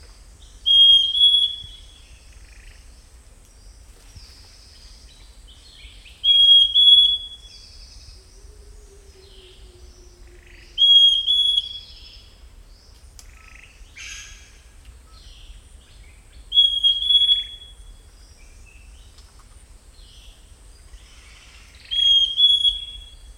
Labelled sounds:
Spot-necked Babbler (Stachyris strialata)
- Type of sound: song
- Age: adult
- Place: Kaeng Krachan National Park, Ban Krang, KM 15-18, Phetchaburi, Thailand
- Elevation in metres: 320
- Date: 2023-07-01 16:15